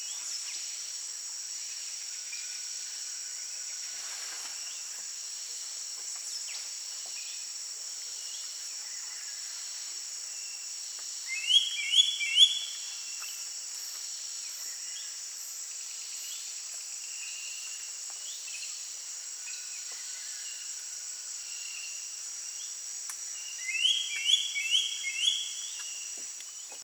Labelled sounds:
Grey-bellied Hawk (Accipiter poliogaster)
- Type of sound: call